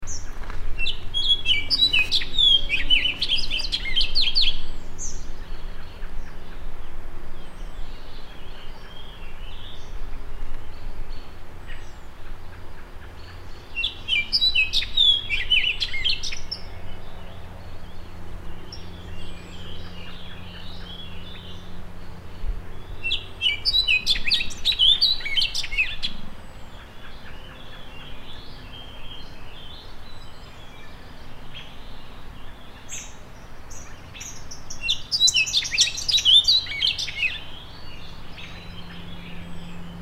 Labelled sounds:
Orchard Oriole (Icterus spurius)
- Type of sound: song
- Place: Tamarack Ranch SWA, E Sector, Logan County, Colorado, United States
- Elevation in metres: 1100
- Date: 2016-06-01 07:19
- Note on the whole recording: Extended cut of typical song from bird along E sector road near gallery forest